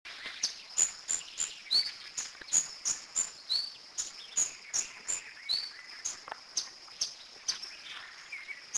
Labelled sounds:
Scaly-breasted Hummingbird (Phaeochroa cuvierii)
- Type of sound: song
- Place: Finca Esperanza Verde, Matagalpa, Nicaragua
- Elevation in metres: 1120
- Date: 2009-06-29 7:00